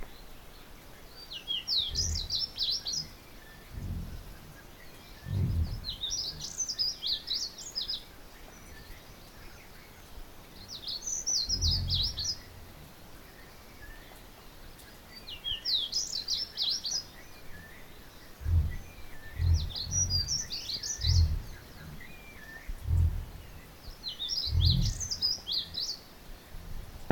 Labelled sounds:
Hodgson's Redstart (Phoenicurus hodgsoni)
- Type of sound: song
- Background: Domestic Yak (deep grunting)
- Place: Zadoi County, Yushu, Qinghai, China
- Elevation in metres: 4100
- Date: 2018-07-06 06:00